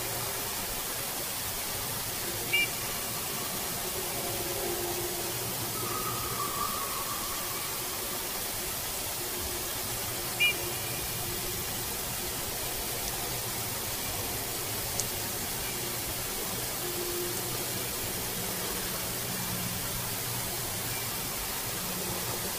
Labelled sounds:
Eurasian Bullfinch (Pyrrhula pyrrhula)